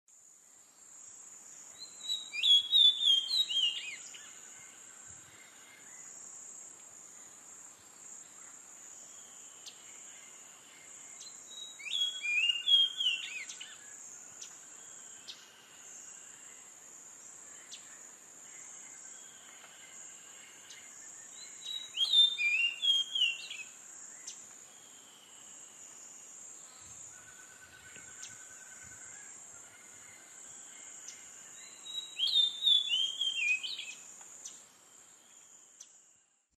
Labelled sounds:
Blue-black Grosbeak (Cyanoloxia cyanoides)
- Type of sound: song
- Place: Las Delicias, Nicaragua
- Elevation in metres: 0